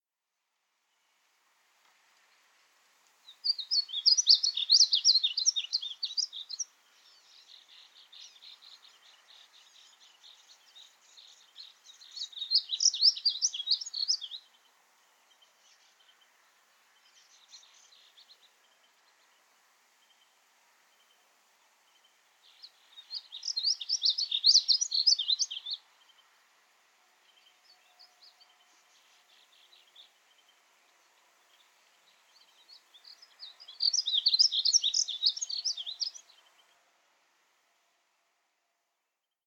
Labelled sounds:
Painted Bunting (Passerina ciris)
- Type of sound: begging call, song
- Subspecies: ciris
- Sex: male
- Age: adult
- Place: Skidaway Island, Chatham County, GA USA, United States
- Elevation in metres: 0
- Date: 2020-06-20 10:00
- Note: Parent bird singing and apparent young responding from an unseen nest